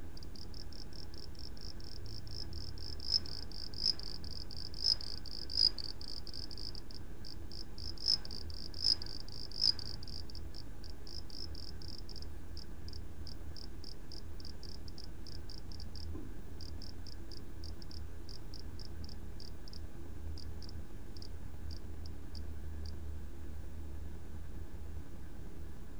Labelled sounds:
Tinkling leaf-runner (Homoeoxipha lycoides)
- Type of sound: courtship song
- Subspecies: lycoides
- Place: Chiang Mai, Amphoe Hangdong, Khumphaya, Thailand
- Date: 1999-01-13 08:30